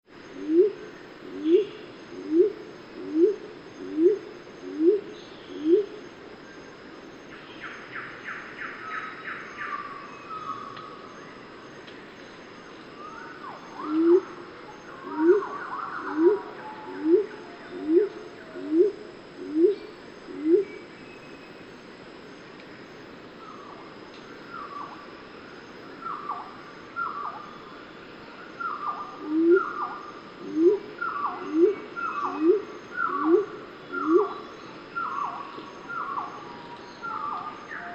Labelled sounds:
Superb Fruit Dove (Ptilinopus superbus)
- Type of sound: song
- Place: Batanta Island, Papua Barat, Indonesia
- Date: 2009-07-24